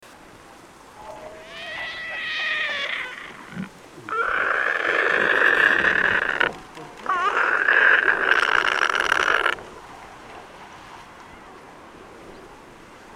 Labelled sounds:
Northern Giant Petrel (Macronectes halli)
- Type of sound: call
- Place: Prion Island, South Georgia, United Kingdom
- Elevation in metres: 0
- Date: 2015-02-13 16:00
- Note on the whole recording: natural vocalization; calls from a pair of birds at a nesting site. One of the birds was sitting on the nest, while another was variably in the air or perched a ways off. Habitat was tall, dense tussock grass on a rat-free island